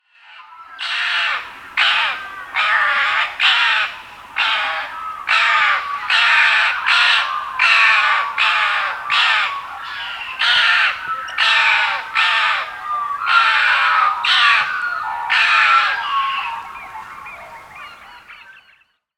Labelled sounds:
White-winged Chough (Corcorax melanorhamphos)
- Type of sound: call
- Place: Capertee National Park, NSW, Australia
- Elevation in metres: 440
- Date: 2015-08-21 08:30
- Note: Harsh rasping calls